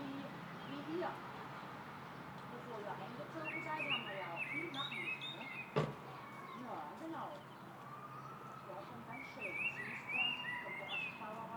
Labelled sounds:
Common Blackbird (Turdus merula)
- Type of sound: song